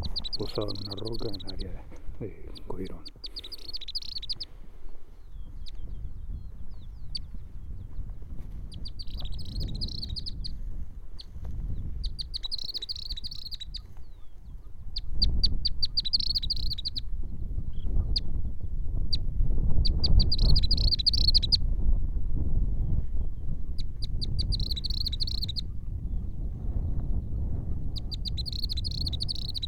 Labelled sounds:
Buff-winged Cinclodes (Cinclodes fuscus)
- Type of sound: song